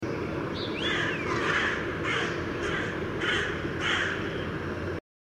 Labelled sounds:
Carrion Crow (Corvus corone)
- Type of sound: call
- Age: adult
- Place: Villeurbanne, Rhône, Auvergne-Rhône-Alpes, France
- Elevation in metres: 170
- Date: 2020-03-22 07:30